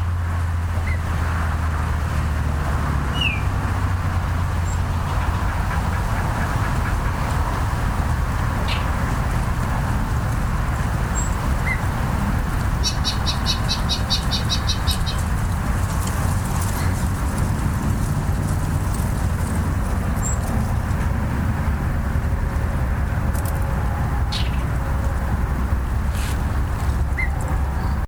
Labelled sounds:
Yellow-breasted Chat (Icteria virens)
- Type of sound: song